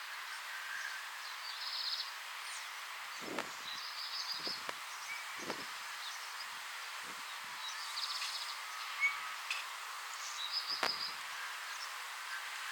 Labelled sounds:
Black Redstart (Phoenicurus ochruros)
- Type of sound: song
- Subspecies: gibraltariensis
- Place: Puilboreau, La Rochelle, Charente-Maritime, Nouvelle-Aquitaine, France
- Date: 2016-03-28 08:01